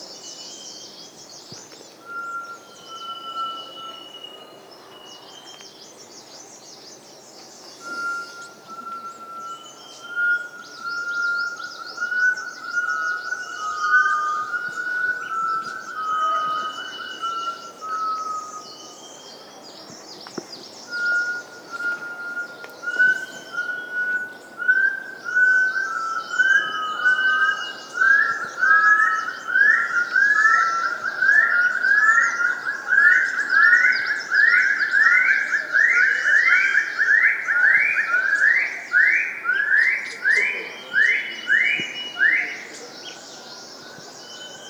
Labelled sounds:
Rufous-throated Partridge (Arborophila rufogularis)
- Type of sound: song
- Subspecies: tickelli
- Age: adult
- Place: Ang Ka Summit Trail, Doi Inthanon National Park, Thailand
- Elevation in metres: 2500
- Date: 2024-02-27 06:30